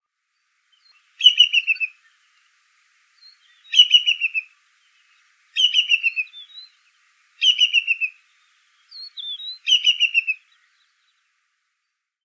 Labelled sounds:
Brown-hooded Kingfisher (Halcyon albiventris)
- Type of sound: song
- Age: adult
- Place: JB Marks Local Municipality (near Riastuine AH), Southern DC, North West, South Africa
- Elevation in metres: 1400
- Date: 2021-03-26 06:00
- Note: Calling from thick growth of thorn trees against steep hill